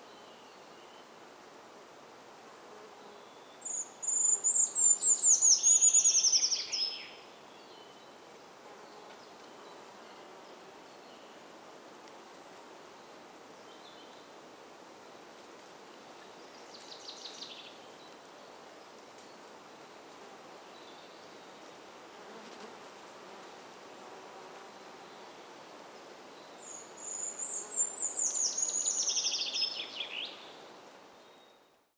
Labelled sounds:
Eurasian Treecreeper (Certhia familiaris)
- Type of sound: song